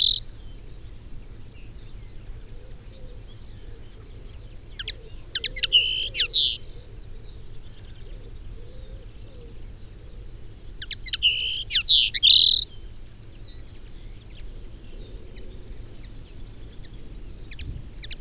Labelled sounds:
Common Linnet (Linaria cannabina)
- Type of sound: song